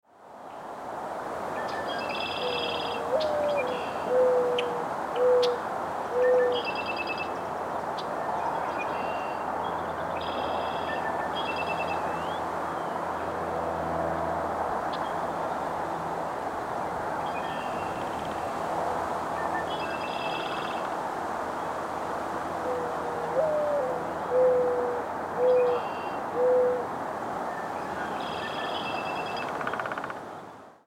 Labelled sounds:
Mourning Dove (Zenaida macroura)
- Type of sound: call
- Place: Minnesota Valley NWR, Old Cedar Ave Bridge, Hennepin, Minnesota, United States
- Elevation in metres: 220
- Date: 2013-03-31 08:16
- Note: Sitting 10m directly above me in a tree bordering the parking lot. Recorded with Olympus LS-10S and Sennheiser ME-66